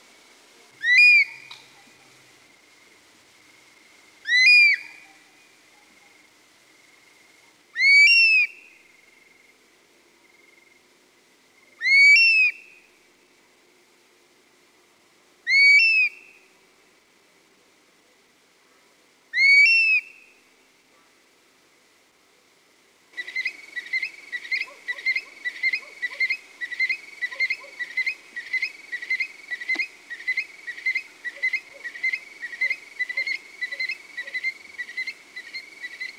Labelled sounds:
Eurasian Stone-curlew (Burhinus oedicnemus)
- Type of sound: call